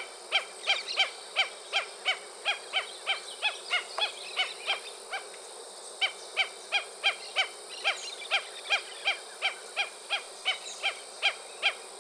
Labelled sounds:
White-backed Stilt (Himantopus melanurus)
- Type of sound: alarm call